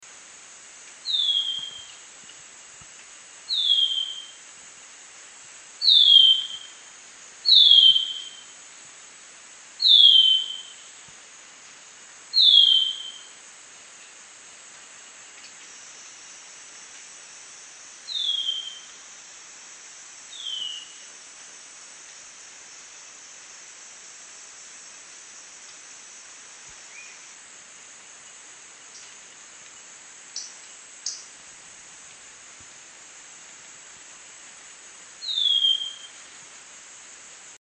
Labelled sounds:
White-tailed Ant Thrush (Neocossyphus poensis)
- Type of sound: song
- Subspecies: poensis
- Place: Ankasa NR, Ghana
- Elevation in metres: 100
- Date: 2016-04-11